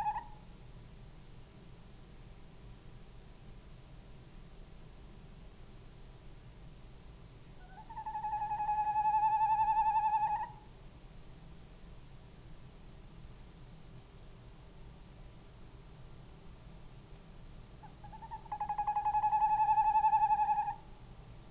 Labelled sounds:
Tawny Owl (Strix aluco)